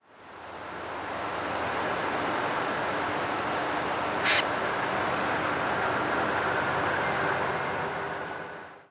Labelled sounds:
Common Snipe (Gallinago gallinago)
- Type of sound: nocturnal flight call
- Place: Tartu, Tartu City, Tartu maakond, Estonia
- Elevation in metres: 70
- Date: 2019-10-03 01:00